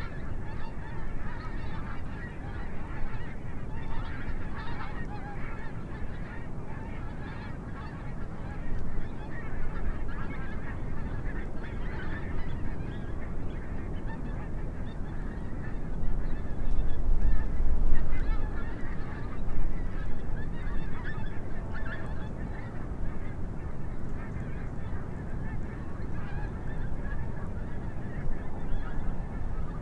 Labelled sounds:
Pink-footed Goose (Anser brachyrhynchus)